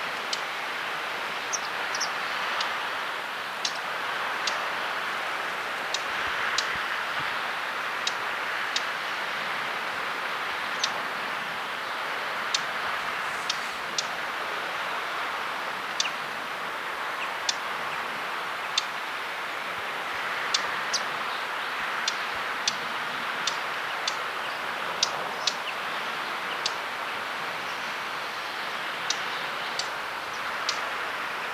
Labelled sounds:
Lesser Whitethroat (Curruca curruca)
- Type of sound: call